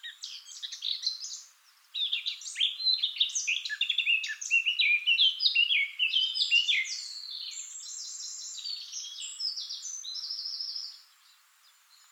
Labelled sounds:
Eurasian Blackcap (Sylvia atricapilla)